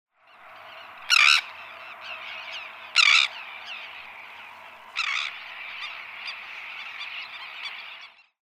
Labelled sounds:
Elegant Tern (Thalasseus elegans)
- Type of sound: flight call
- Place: Bolsa Chica Ecological Preserve, Huntington Beach, Orange County, California, United States
- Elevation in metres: 0
- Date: 2015-04-07 07:53
- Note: several calling among 1/2 dozen flying over